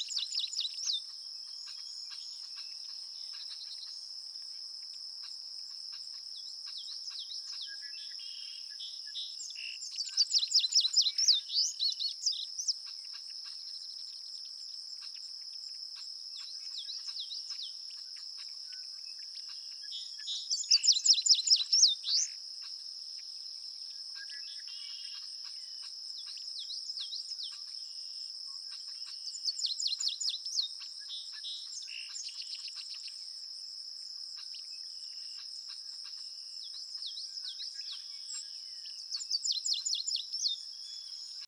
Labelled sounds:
Indigo Bunting (Passerina cyanea)
- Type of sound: song